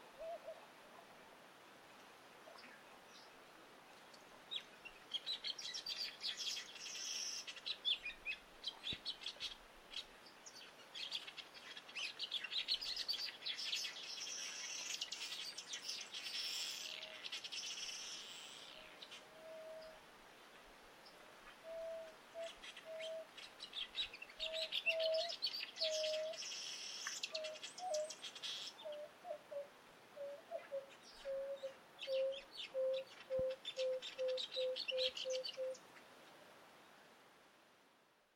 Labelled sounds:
Black-billed Wood Dove (Turtur abyssinicus)
- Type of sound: song